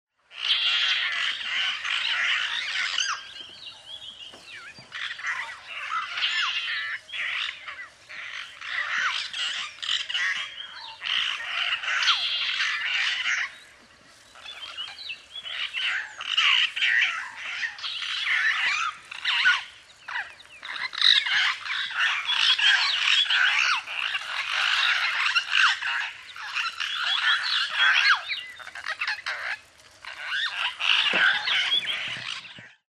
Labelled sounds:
Burchell's Starling (Lamprotornis australis)